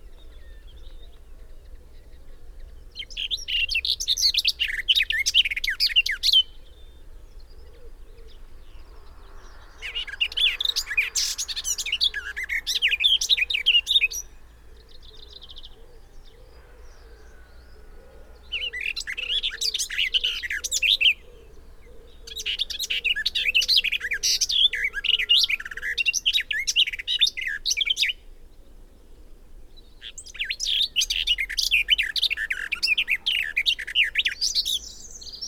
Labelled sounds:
Garden Warbler (Sylvia borin)
- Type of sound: song